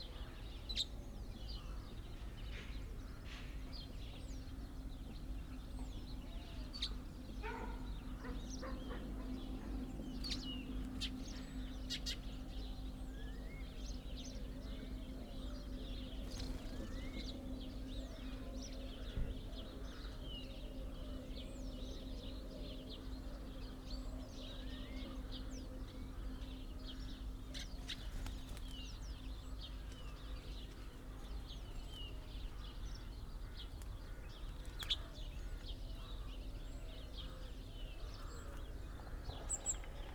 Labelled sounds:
Eurasian Tree Sparrow (Passer montanus)
- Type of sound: call